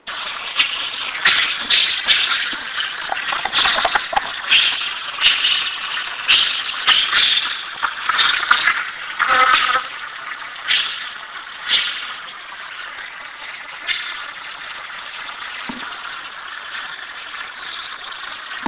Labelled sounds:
Grey-winged Trumpeter (Psophia crepitans)
- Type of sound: song
- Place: Sierra de Imataca, Venezuela
- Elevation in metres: 100
- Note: 10 individuals